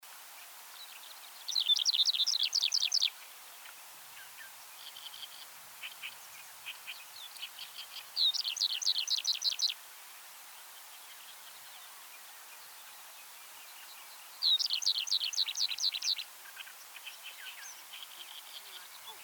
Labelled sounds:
Asian Short-toed Lark (Alaudala cheleensis)
- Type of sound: song, song flight
- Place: Elsen Tasarkhai wetland, Tariat, Arkhangai, Mongolia
- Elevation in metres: 2100
- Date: 2018-06-18 06:31